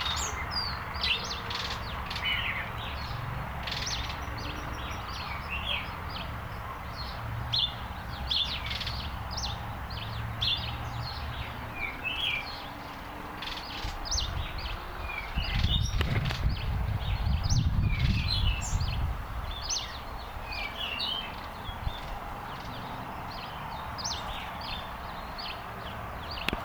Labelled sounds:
Cape Robin-Chat (Cossypha caffra)
- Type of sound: song